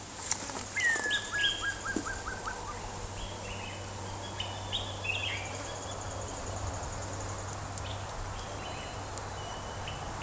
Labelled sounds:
Lizard Buzzard (Kaupifalco monogrammicus)
- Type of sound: call
- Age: adult
- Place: Agrimé, Zogbodomey, Zou, Benin
- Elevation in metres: 30
- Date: 2024-01-19 12:20
- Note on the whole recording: Normalised sound recording